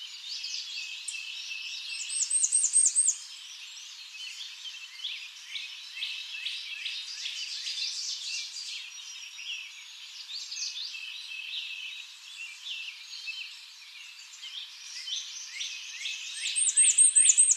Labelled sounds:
Cape May Warbler (Setophaga tigrina)
- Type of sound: song